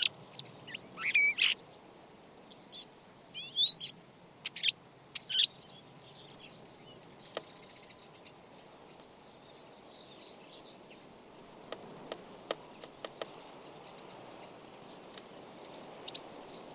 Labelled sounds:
Red-backed Shrike (Lanius collurio)